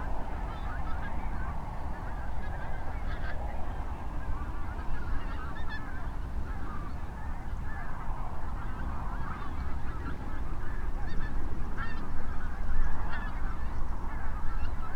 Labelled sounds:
Pink-footed Goose (Anser brachyrhynchus)